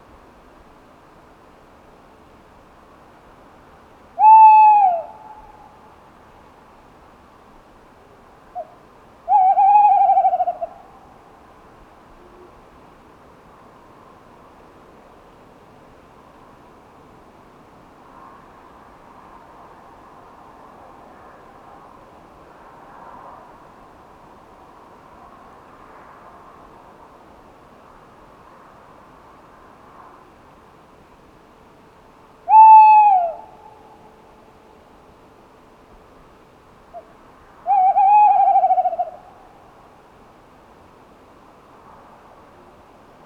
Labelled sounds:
Tawny Owl (Strix aluco)
- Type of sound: song